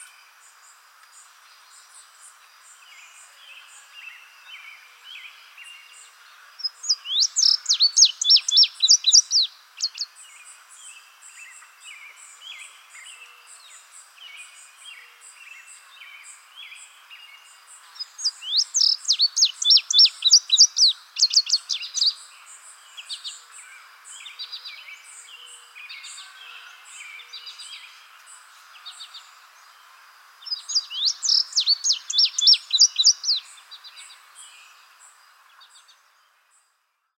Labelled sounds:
Indigo Bunting (Passerina cyanea)
- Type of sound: song